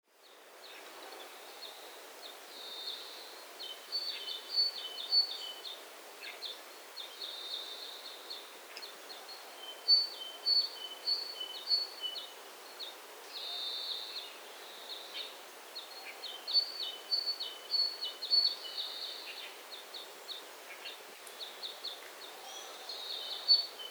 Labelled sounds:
Forest Wagtail (Dendronanthus indicus)
- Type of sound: song
- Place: Haiwan Forest Park, Fengxian, Shanghai, China
- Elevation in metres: 0
- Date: 2021-05-30 11:00